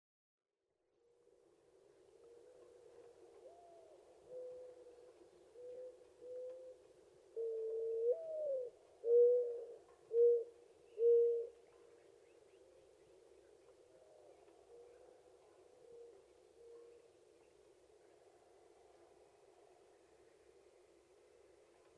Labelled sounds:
Mourning Dove (Zenaida macroura)
- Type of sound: song
- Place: Coronado National Forest (near Chiricahua National Monument), Cochise County, Arizona, United States
- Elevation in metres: 1700
- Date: 2013-04-21 08:54